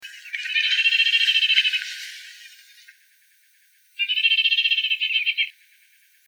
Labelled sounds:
Chinese White-browed Rosefinch (Carpodacus dubius)
- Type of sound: song
- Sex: male
- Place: Balang Shan, Wolong, Sichuan, China
- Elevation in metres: 3600
- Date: 2020-05-02 07:30